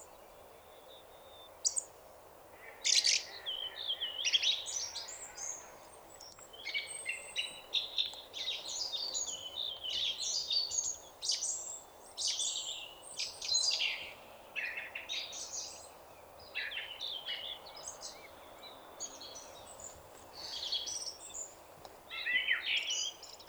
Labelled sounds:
Song Thrush (Turdus philomelos)
- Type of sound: song